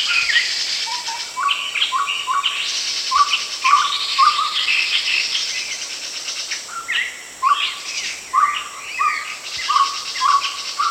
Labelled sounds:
Chestnut-rumped Babbler (Stachyris maculata)
- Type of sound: song